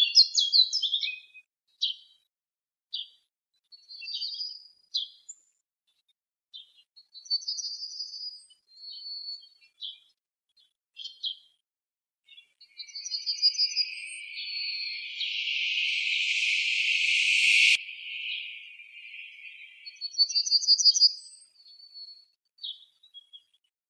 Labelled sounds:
Yellowhammer (Emberiza citrinella)
- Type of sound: song